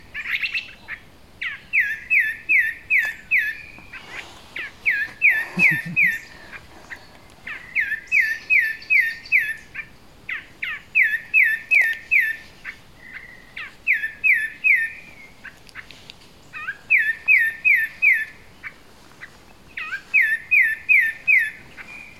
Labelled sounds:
Spot-breasted Parrotbill (Paradoxornis guttaticollis)
- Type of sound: song
- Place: Sun Ju Viewpoint, Doi Lang, Thailand
- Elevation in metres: 2100
- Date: 2021-02-04 11:00